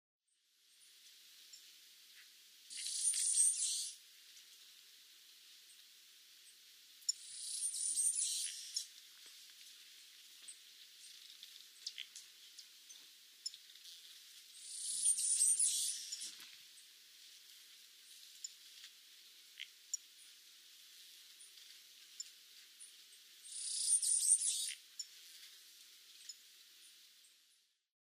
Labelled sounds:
Slaty Finch (Haplospiza rustica)